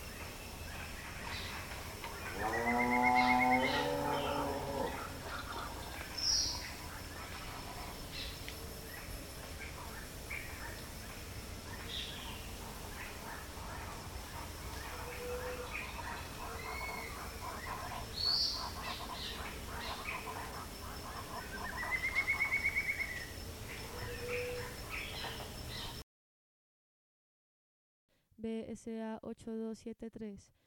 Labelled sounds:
Rusty-breasted Antpitta (Grallaricula ferrugineipectus)